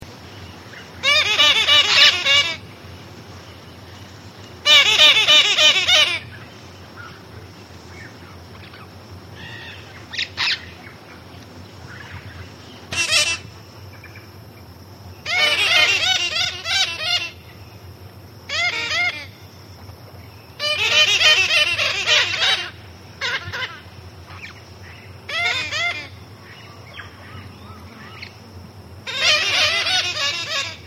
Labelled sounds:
Scaly-headed Parrot (Pionus maximiliani)
- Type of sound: call
- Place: Cañon Verde, Chuquisaca, Bolivia
- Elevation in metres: 1150
- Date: 1992-03-14 16:00
- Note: Also flight calls in the distance